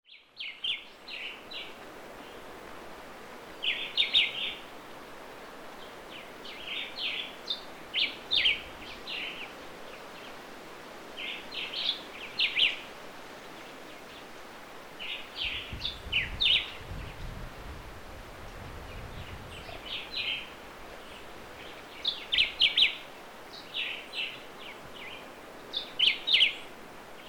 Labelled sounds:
Black-whiskered Vireo (Vireo altiloquus)
- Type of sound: song
- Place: Central Abaco, Bahamas
- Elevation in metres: 10
- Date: 2008-04-21 10:00